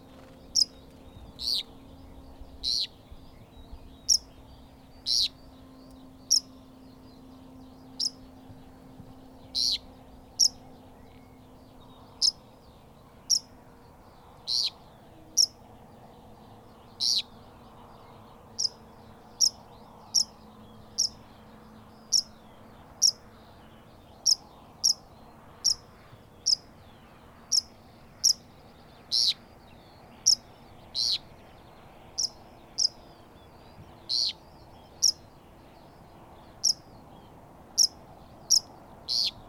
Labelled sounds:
Corn Bunting (Emberiza calandra)